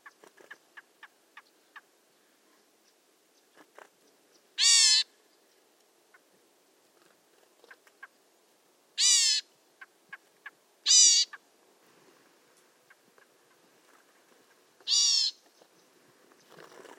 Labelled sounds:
Black-capped Gnatcatcher (Polioptila nigriceps)
- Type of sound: call